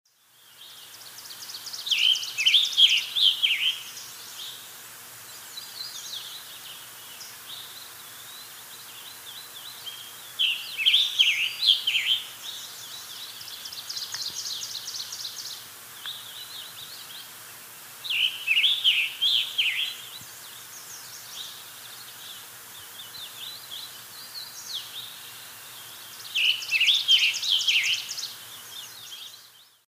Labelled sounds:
Scarlet Tanager (Piranga olivacea)
- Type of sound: song
- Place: New Jersey: Pequonnok Watershed Area, Passaic County, United States
- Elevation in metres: 300